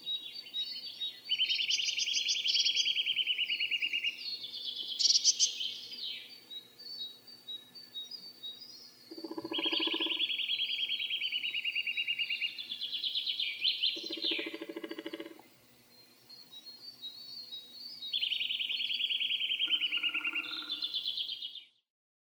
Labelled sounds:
Eurasian Three-toed Woodpecker (Picoides tridactylus)
- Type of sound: drumming